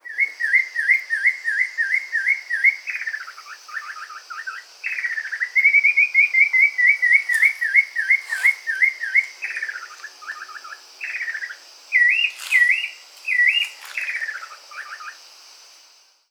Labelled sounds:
Marbled Wren-Babbler (Turdinus marmoratus)
- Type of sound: duet, song
- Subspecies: grandior
- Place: Genting Highlands, Bentong, Selangor, Malaysia
- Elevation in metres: 1700
- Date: 2019-03-02 13:30